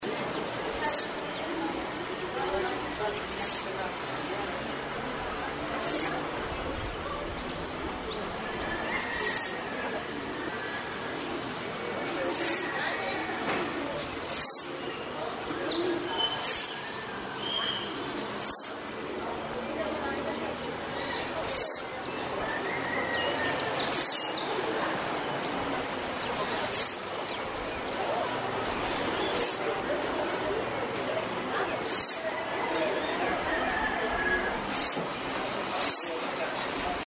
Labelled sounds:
Ash-breasted Sierra Finch (Geospizopsis plebejus)
- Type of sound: trill
- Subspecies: ocularis
- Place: Carretera Nueva Fátima - Portachuelo, Sozoranga, Loja, Ecuador
- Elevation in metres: 1500
- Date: 2012-08-26 10:30